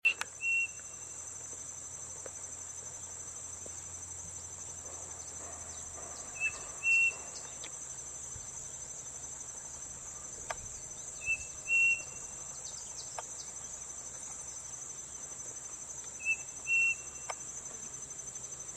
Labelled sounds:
Striped Cuckoo (Tapera naevia)
- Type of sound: song
- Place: Armenia, Quindío, Colombia
- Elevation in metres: 1300
- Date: 2017-05-30 16:30